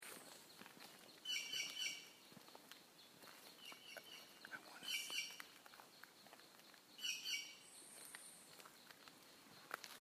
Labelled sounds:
Green Jay (Cyanocorax luxuosus)
- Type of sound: song
- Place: Oaxaca, Mexico
- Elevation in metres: 1600
- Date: 2014-03-09 14:30
- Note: working out species, unicolored jay or azure-hooded jay?